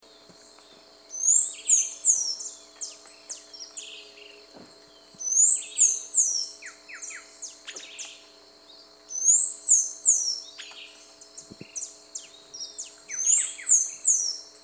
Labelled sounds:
Half-collared Sparrow (Arremon semitorquatus)
- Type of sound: song
- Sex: male
- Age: adult
- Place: PNM Sta. Cecília do Ingá, Volta Redonda, RJ, Brazil
- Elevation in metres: 460
- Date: 2019-12-27 06:24